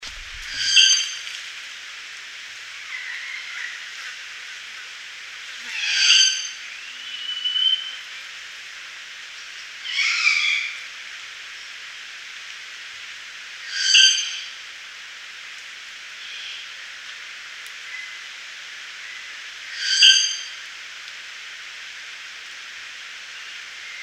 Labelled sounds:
Black-tailed Monarch (Symposiachrus verticalis)
- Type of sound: call
- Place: Pokili Reserve, New Britain, Bismarck Archipelago, Papua New Guinea
- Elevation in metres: 30
- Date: 2007-07-08 10:38